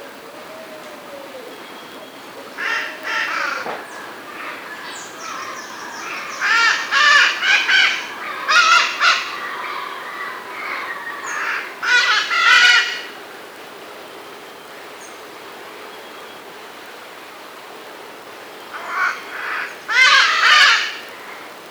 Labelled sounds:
Red-shouldered Macaw (Diopsittaca nobilis)
- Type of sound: call